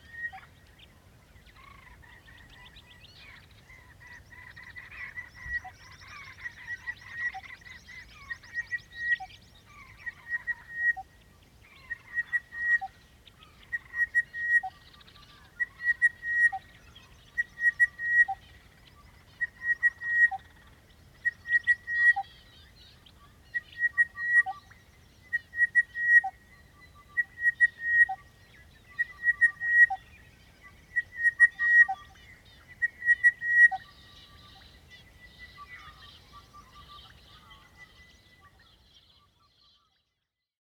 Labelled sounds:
Crested Bellbird (Oreoica gutturalis)
- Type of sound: song